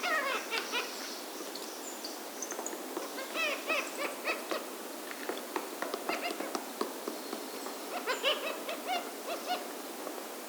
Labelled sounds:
Magellanic Woodpecker (Campephilus magellanicus)
- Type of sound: call, drumming
- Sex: female, male
- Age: adult
- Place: Reserva Nacional Altos de Lircay, VII Región, Chile
- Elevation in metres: 1200
- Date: 2019-08-16 10:30
- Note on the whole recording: ZOOM0029_Tr1 - Carpintero Negro.WAV